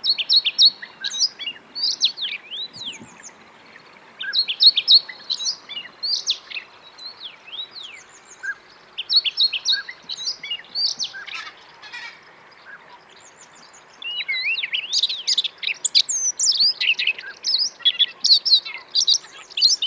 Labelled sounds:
Siberian Rubythroat (Calliope calliope)
- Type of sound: song